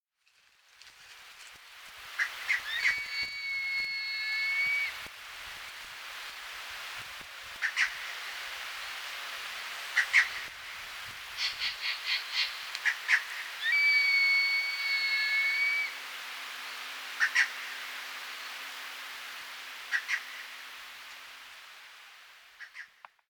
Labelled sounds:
Solitary Eagle (Buteogallus solitarius)
- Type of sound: flight call
- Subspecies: solitarius
- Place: Finca Buenos Aires, Vereda Los Alpes, Recetor, Casanare, Colombia
- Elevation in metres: 2050
- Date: 2015-04-13 12:30